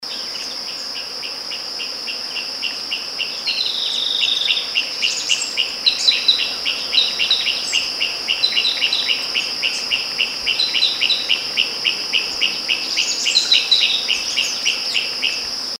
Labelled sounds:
Grey Apalis (Apalis cinerea)
- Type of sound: call, song
- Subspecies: cinerea
- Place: Mount Oku, Bamenda Highlands, Cameroon
- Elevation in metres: 2300
- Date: 2012-04-05